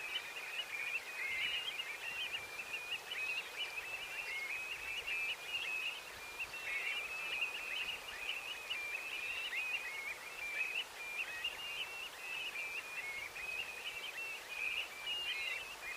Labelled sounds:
Common Ringed Plover (Charadrius hiaticula)